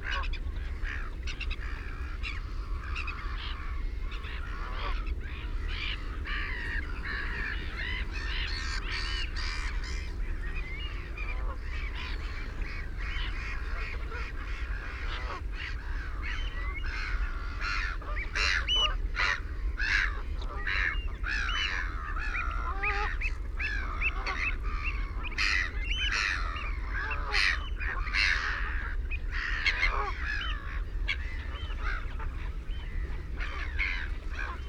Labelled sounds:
Black-headed Gull (Chroicocephalus ridibundus)
- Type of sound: call